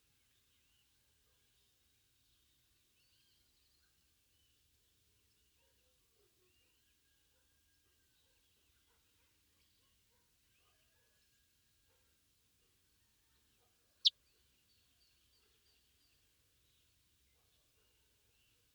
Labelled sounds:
Eastern Meadowlark (Sturnella magna)
- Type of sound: call